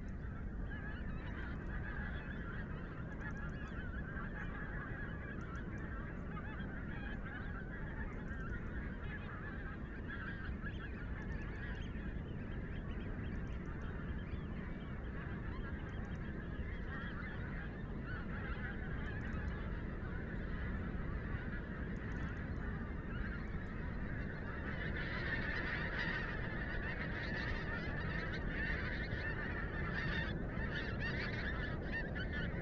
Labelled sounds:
Pink-footed Goose (Anser brachyrhynchus)